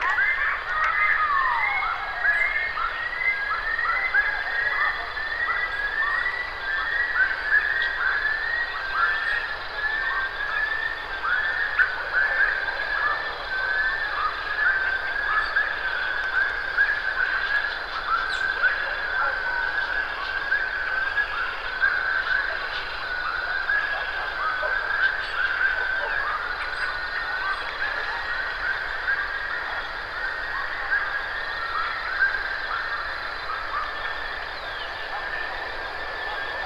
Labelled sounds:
Uniform Crake (Amaurolimnas concolor)
- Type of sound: song
- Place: Ubatuba - Pica Pau area, Sao Paulo, Brazil
- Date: 2004-08-13 17:00
- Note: ID certainty 100%. (Archiv. tape 336 side A track 19 seq. A)